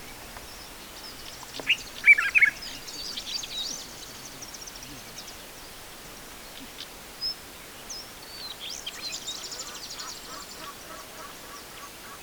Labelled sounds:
Dark-capped Bulbul (Pycnonotus tricolor)
- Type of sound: song
- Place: Banda-cottage, forest edge, agricultur landscape, Mafwemiro forest, Mpwapwa, Dodoma Region, Tanzania
- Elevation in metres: 1864
- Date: 2019-06-21 06:36